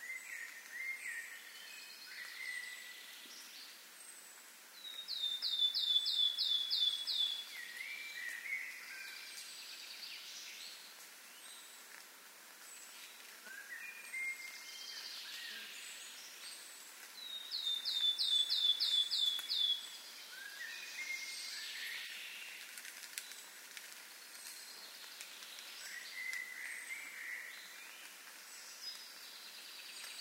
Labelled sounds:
Wood Warbler (Phylloscopus sibilatrix)
- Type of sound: song